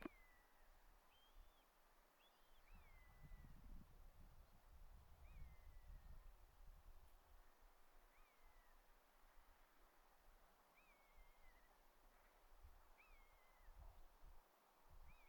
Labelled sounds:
Common Buzzard (Buteo buteo)
- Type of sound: call
- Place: Ireland, Cork, County Cork
- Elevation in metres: 100
- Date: 2020-08-18 11:30
- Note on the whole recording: three birds, 2 probably juveniles begging flying after adult. Ls-p1